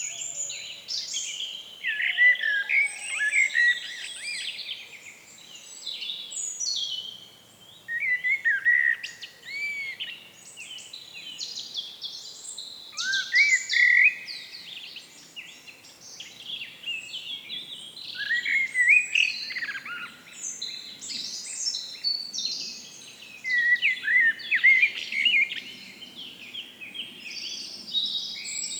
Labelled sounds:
Common Blackbird (Turdus merula)
- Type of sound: song